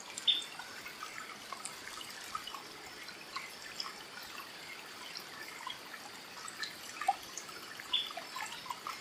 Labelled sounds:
Small-billed Elaenia (Elaenia parvirostris)
- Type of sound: call
- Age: adult
- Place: Parque Estadual Altamiro de Moura Pacheco, Goianápolis, Goiás, Brazil
- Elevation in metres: 800
- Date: 2022-08-06 10:19